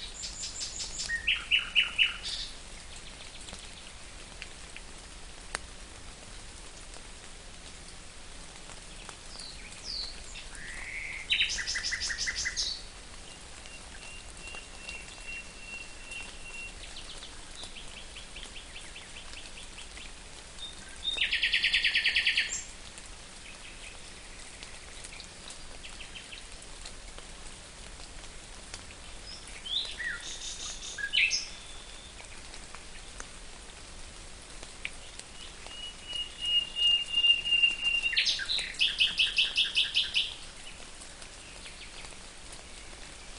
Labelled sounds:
Common Nightingale (Luscinia megarhynchos)